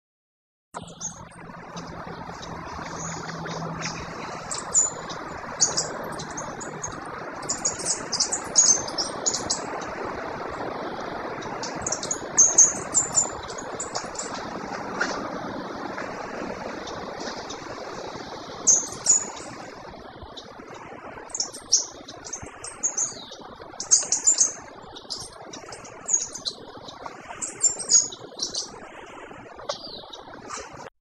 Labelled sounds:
Black-cheeked Warbler (Basileuterus melanogenys)
- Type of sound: song
- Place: Cerro de la Muerte, Costa Rica
- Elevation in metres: 2200
- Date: 1996-04-26